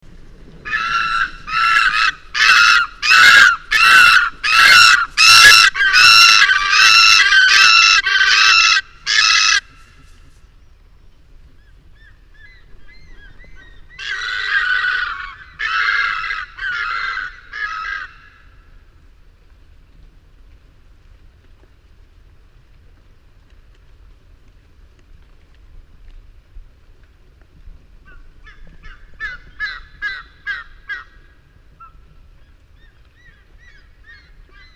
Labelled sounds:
Red-naped Ibis (Pseudibis papillosa)
- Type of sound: flight call
- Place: Siliguri, West Bengal, India
- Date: 2006-01-15